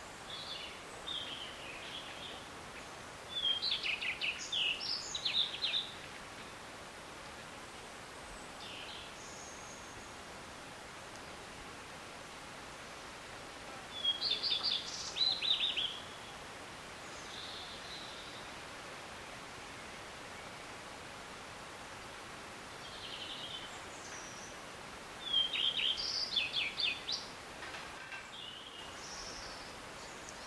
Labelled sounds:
Common Redstart (Phoenicurus phoenicurus)
- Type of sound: song